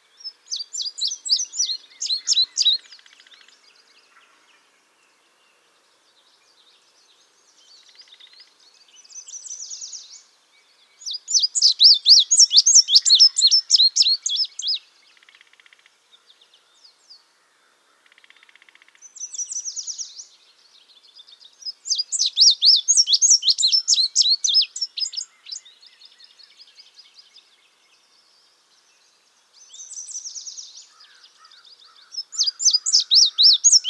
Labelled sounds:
Indigo Bunting (Passerina cyanea)
- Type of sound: song